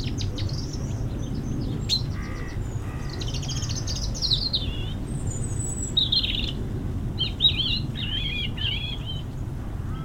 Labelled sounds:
European Robin (Erithacus rubecula)